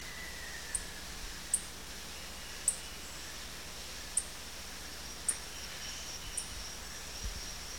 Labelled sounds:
Grey-headed Tanager (Eucometis penicillata)
- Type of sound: call
- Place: Rancho Grande area, Aragua, Venezuela
- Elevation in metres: 1200
- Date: 1990-11-15
- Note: ID certainty 100%. (Archiv. tape 31 side A track 22 seq. A)